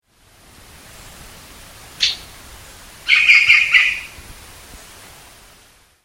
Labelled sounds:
European Green Woodpecker (Picus viridis)
- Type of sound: call
- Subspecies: karelini
- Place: Belotrup, Strelcha, Pazardzhik Province, Bulgaria
- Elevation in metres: 650
- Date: 2015-07-27 20:45